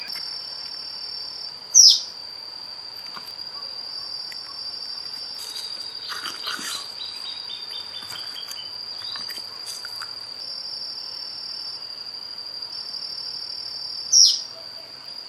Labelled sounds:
Greenish Elaenia (Myiopagis viridicata)
- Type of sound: call, song
- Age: adult
- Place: Reserva do Setor Sítio de Recreio Caraíbas-Goiânia, Goiás, Brazil
- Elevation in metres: 750
- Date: 2020-04-02 7:08